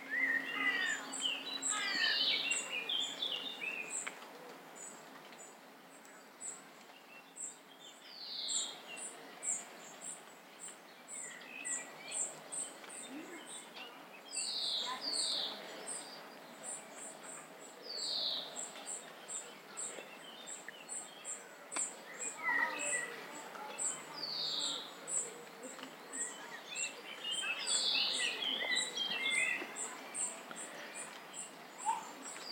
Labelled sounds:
Spotted Flycatcher (Muscicapa striata)
- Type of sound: call